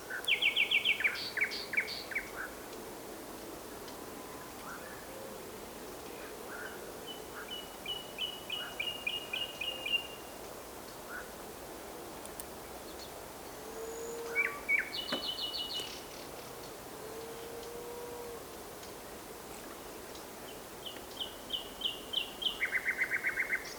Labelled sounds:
Common Nightingale (Luscinia megarhynchos)
- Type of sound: song